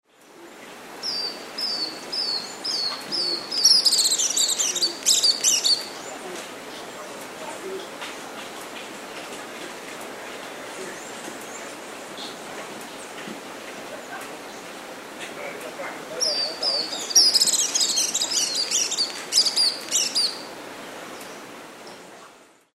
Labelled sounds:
Lemon-browed Flycatcher (Conopias cinchoneti)
- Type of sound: song
- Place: El Descanso, km55, Valle de Anchicaya, Colombia
- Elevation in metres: 1300
- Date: 2019-04-19 14:30